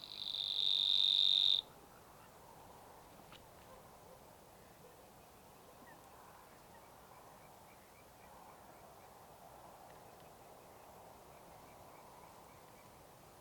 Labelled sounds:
Savi's Warbler (Locustella luscinioides)
- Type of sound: song